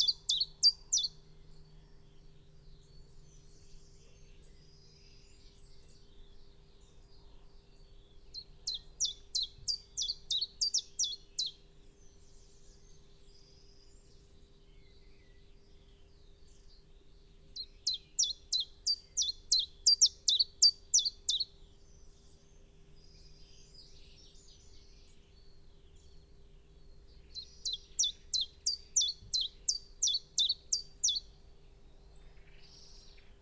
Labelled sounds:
Common Chiffchaff (Phylloscopus collybita)
- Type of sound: song